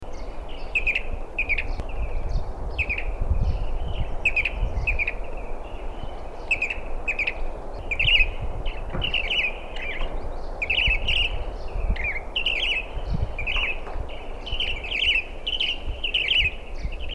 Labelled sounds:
Collared Grosbeak (Mycerobas affinis)
- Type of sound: call
- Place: Sheetlakhet Anant Rasa Resort, Almora, India
- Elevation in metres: 2000
- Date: 2017-02-12 08:30